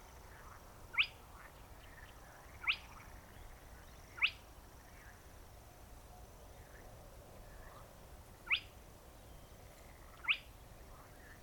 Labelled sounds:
Spotted Crake (Porzana porzana)
- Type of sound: song